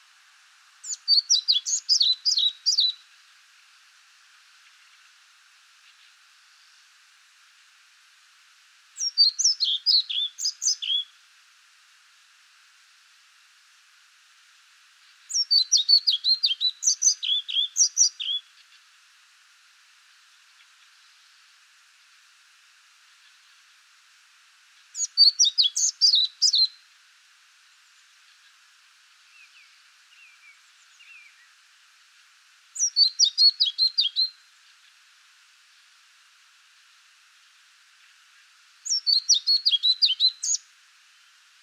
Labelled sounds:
European Pied Flycatcher (Ficedula hypoleuca)
- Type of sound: song
- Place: Balsfjord kommune, Troms, Norway
- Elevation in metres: 30
- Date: 2013-06-13 09:30